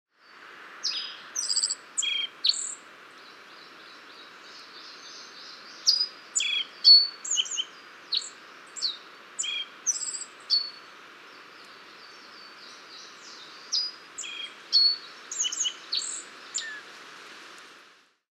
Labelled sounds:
Black-faced Bunting (Emberiza spodocephala)
- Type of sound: song
- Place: Oketo Lake forest, Hokkaido, Japan
- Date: 2015-06-01 15:30